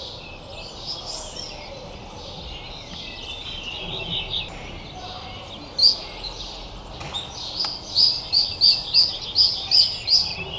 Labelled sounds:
Common Swift (Apus apus)
- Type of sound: flight call